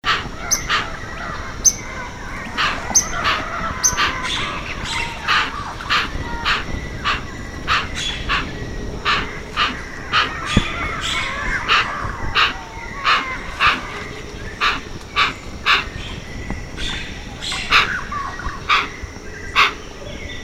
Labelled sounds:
Hoatzin (Opisthocomus hoazin)
- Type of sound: call
- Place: Carauari, State of Amazonas, Brazil
- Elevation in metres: 100
- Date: 2014-12-04 07:00